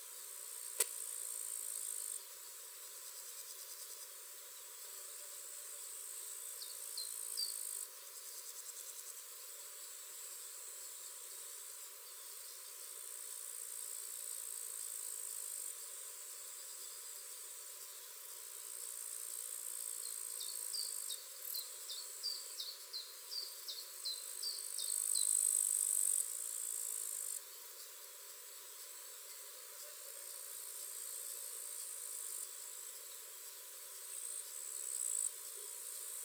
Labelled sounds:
Common Chiffchaff (Phylloscopus collybita)
- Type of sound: song